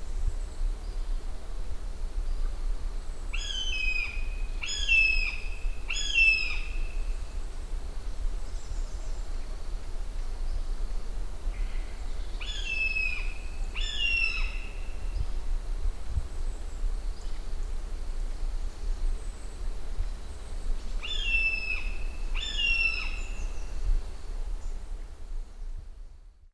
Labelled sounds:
Common Buzzard (Buteo buteo)
- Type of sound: call